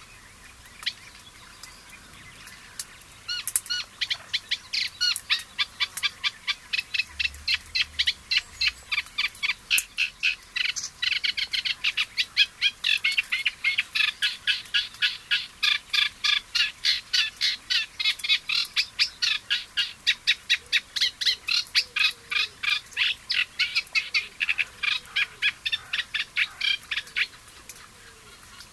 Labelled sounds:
Eurasian Reed Warbler (Acrocephalus scirpaceus)
- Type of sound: song